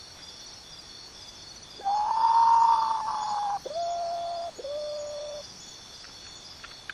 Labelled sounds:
Common Potoo (Nyctibius griseus)
- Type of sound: song
- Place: Ubatumirim, Ubatuba, São Paulo, Brazil
- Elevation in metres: 3
- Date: 2016-01-22 21:20
- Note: Ave pousada num toco , na borda de uma mata de restinga onde há uma grande área de capim alto e alagado . A ave estava à 2 metros de distância e vocalizou após a imitação assobiada de seu canto . Era uma noite nublada , com chuva fina esporádica